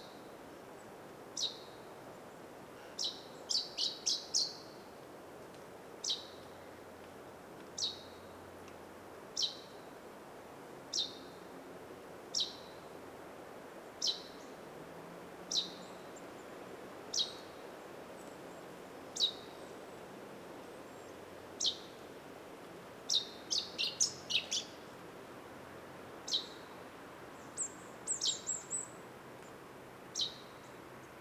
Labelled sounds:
Common Chaffinch (Fringilla coelebs)